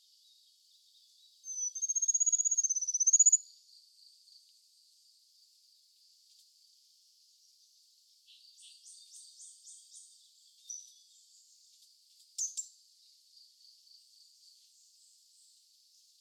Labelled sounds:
Cryptic Flycatcher (Ficedula crypta)
- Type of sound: alarm call, song
- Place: Davao City, Davao del Sur, Davao Region, Philippines
- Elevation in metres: 800
- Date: 2016-05-26 06:30
- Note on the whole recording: presumed dawn song and agiated calls given in response to playback. Cocked tail when giving agitated call